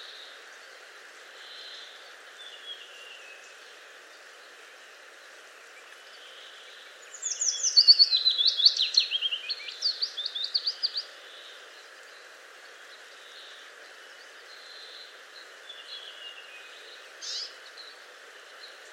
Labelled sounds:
Willow Warbler (Phylloscopus trochilus)
- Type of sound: song